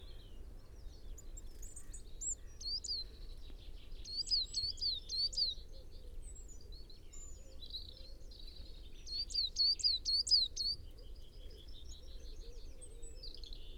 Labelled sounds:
Coal Tit (Periparus ater)
- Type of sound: song
- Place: Ryedale District (near West Lutton), North Yorkshire, England, United Kingdom
- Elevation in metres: 90
- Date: 2015-03-13 06:38